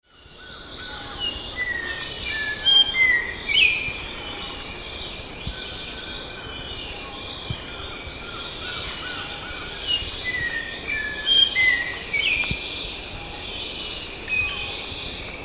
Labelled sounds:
Red-crowned Ant Tanager (Habia rubica)
- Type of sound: song
- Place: Peru Amazon Manu Lodge, Madre de Dios, Peru
- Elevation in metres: 260
- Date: 2011-09-30 5:42